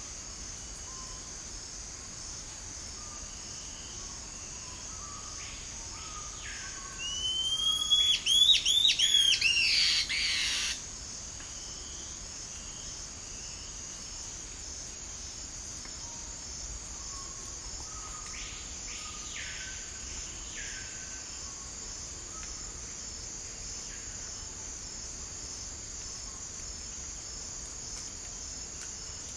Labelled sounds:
Hairy-crested Antbird (Rhegmatorhina melanosticta)
- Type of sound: song